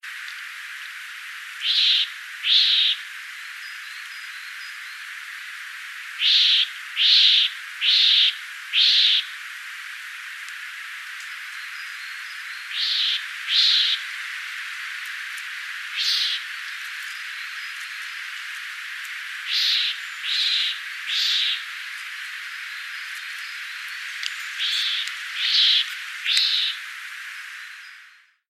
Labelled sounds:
Corsican Nuthatch (Sitta whiteheadi)
- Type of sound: call
- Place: Venaco, Haute-Corse, Corse, France
- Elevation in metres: 1700
- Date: 2015-05-07 15:00